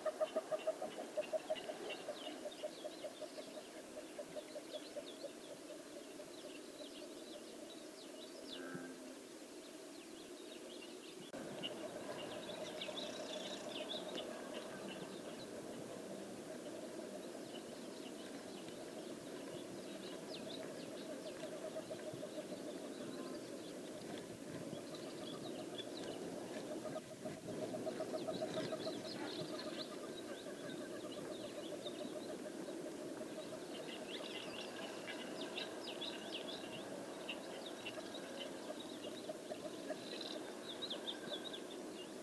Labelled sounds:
Lesser Nighthawk (Chordeiles acutipennis)